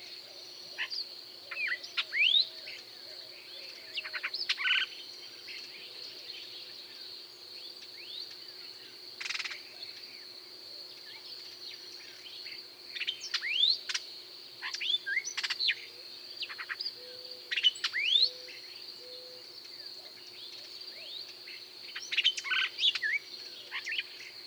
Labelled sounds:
Hooded Oriole (Icterus cucullatus)
- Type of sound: dawn song